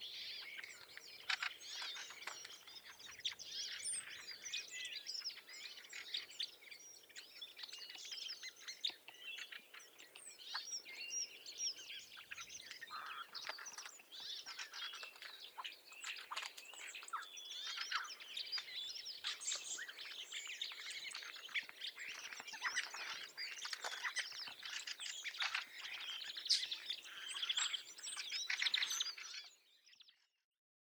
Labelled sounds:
Common Starling (Sturnus vulgaris)
- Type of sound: song